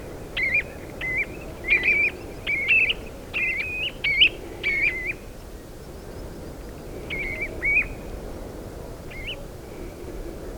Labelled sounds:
Common Ringed Plover (Charadrius hiaticula)
- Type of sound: call
- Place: Nordfriesland (near Sankt Peter-Ording), Schleswig-Holstein, Germany
- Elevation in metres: 0
- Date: 2023-08-23 20:30